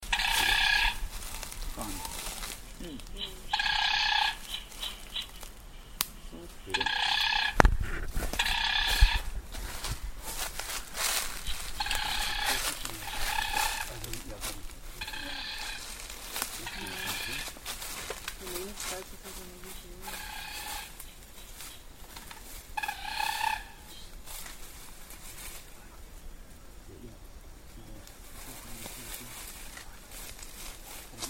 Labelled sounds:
African Broadbill (Smithornis capensis)
- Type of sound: call
- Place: Chibabava, Sofala, Mozambique
- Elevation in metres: 80
- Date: 2016-01-20 09:00